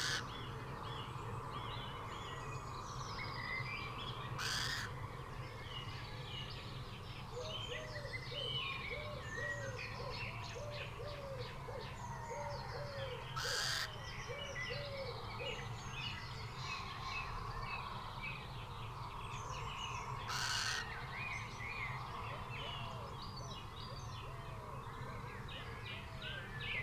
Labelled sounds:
Little Owl (Athene noctua)
- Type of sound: call